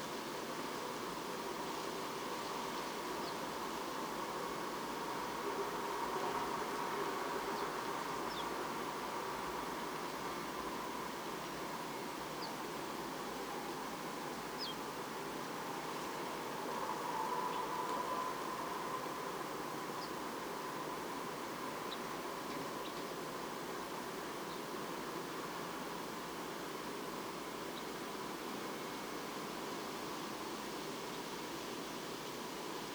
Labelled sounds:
Ortolan Bunting (Emberiza hortulana)
- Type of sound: nocturnal flight call